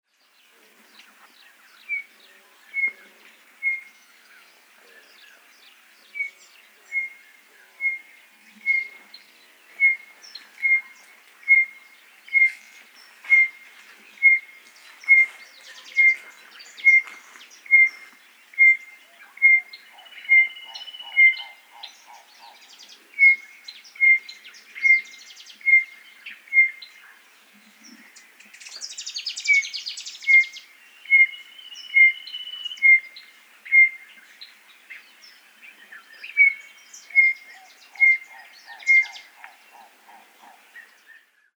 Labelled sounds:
Chinspot Batis (Batis molitor)
- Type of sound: song
- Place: Udekwa ranger station, Iringa, Tanzania
- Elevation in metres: 1200
- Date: 2011-10-28 06:16
- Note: Bird unseen, singing in dry savannah